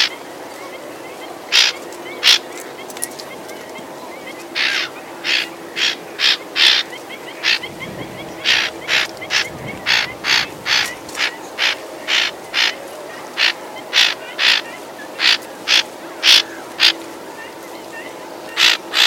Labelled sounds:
Eurasian Reed Warbler (Acrocephalus scirpaceus)